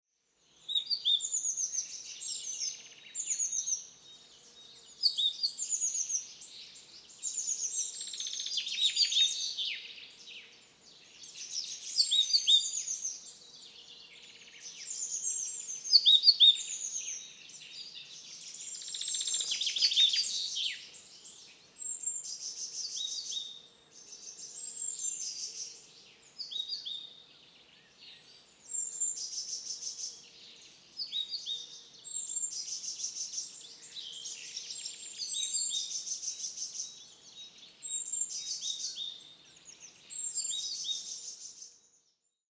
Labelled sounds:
Great Tit (Parus major)
- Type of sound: call
- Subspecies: intermedius
- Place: Darkesh, Maneh Va Samalqan, North Khorasan Province, Iran
- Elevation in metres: 1600
- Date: 2022-04-30 08:30